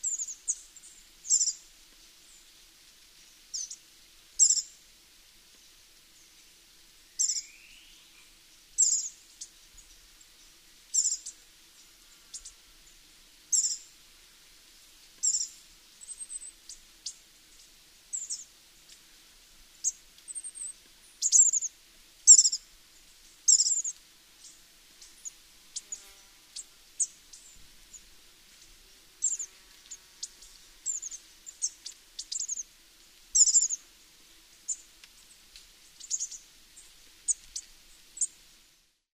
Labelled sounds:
American Bushtit (Psaltriparus minimus)
- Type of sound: call